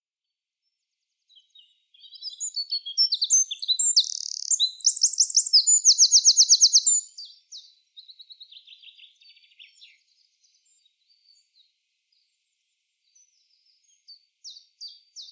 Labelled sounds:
Eurasian Wren (Troglodytes troglodytes)
- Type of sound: song
- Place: Oefter Wald, Essen, Nordrhein-Westfalen, Germany
- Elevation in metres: 80
- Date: 2017-04-02 16:43